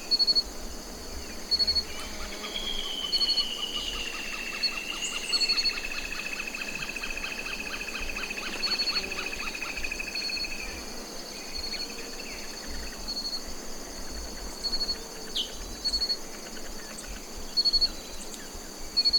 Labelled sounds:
Russet-crowned Crake (Rufirallus viridis)
- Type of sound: song